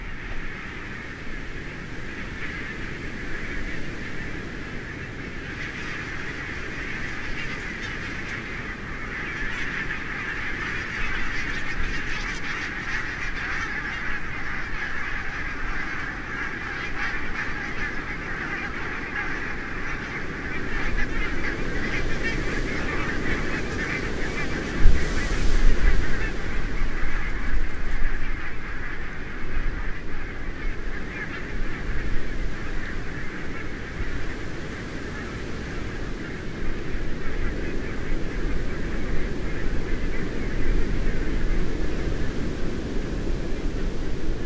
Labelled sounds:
Barnacle Goose (Branta leucopsis)
- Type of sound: call, flight call
- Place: Caerlaverock WWT, Dumfriesshire, Scotland, United Kingdom
- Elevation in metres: 10
- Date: 2022-01-29 09:06